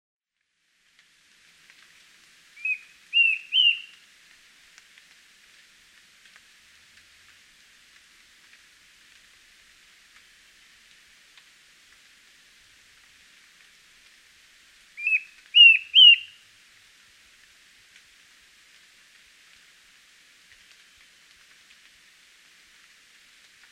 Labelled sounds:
Cundinamarca Antpitta (Grallaria kaestneri)
- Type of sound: song
- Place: Monterredondo, Cundinamarca, Colombia
- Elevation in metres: 2500
- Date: 2010-08-13 10:00